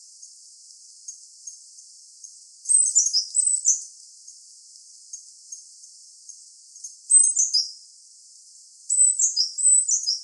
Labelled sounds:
Great Tit (Parus major)
- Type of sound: call
- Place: Serres-Castet, Pyrénées-Atlantiques, Aquitaine, France
- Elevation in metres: 240
- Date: 2013-09-25 11:00
- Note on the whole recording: Top in a tree, in border of a small forest. Thank you for helping me. Bernard